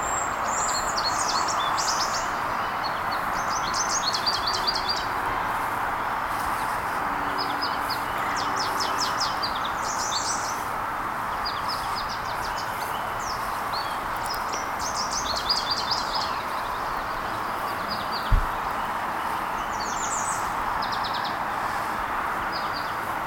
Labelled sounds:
American Goldfinch (Spinus tristis)